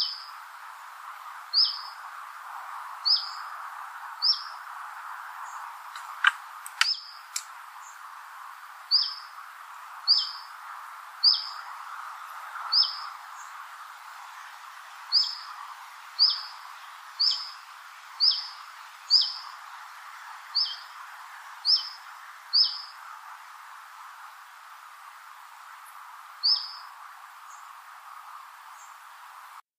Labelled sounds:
Common Chiffchaff (Phylloscopus collybita)
- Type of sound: call